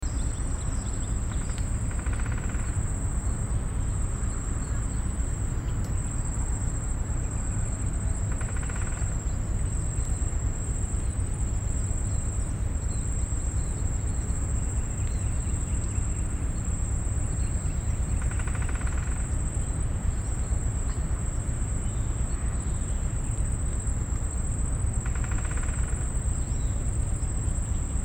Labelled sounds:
Freckle-breasted Woodpecker (Dendrocopos analis)
- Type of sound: drumming
- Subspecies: analis
- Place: Pedungan, Kota Denpasar, Bali, Indonesia
- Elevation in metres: 0
- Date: 2017-03-05 08:00
- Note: In mangrove